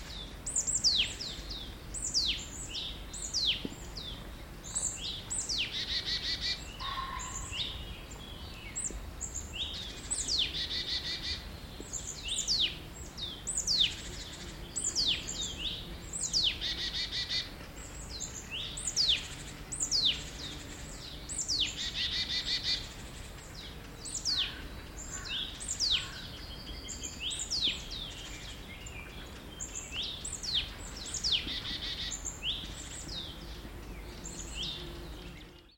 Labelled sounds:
Marsh Tit (Poecile palustris)
- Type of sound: call
- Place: Berlin, Berlin, Germany
- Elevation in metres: 70
- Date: 2010-04-20 00:00